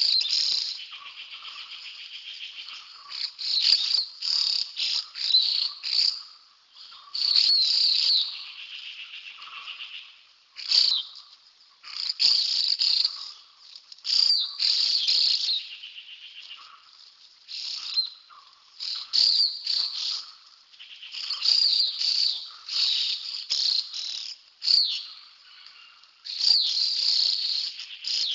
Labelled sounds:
Wayanad Laughingthrush (Pterorhinus delesserti)